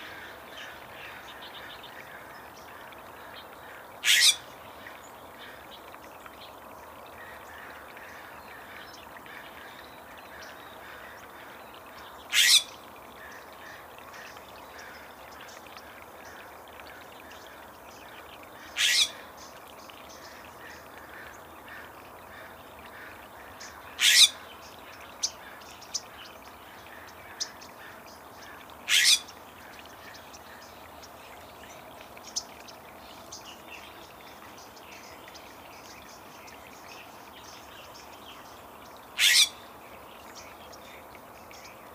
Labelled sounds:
California Scrub Jay (Aphelocoma californica)